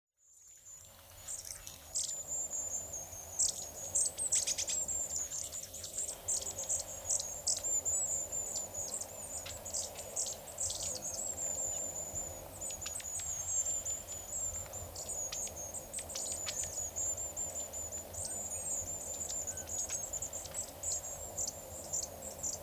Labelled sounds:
Long-tailed Tit (Aegithalos caudatus)
- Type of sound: call, song
- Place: Høsbjør, Ringsaker, County of Hedmark, Norway
- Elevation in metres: 150
- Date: 2019-01-18 13:50